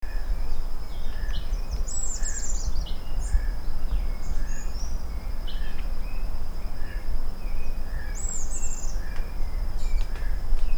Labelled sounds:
Ashy-headed Tyrannulet (Phyllomyias cinereiceps)
- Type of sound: song
- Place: Distrito Metropolitano de Quito, Pichincha, Parroquia Nanegalito, Nueva Granada, Hacienda Los Yumbos, Ecuador
- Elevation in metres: 1600
- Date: 2020-08-30 17:10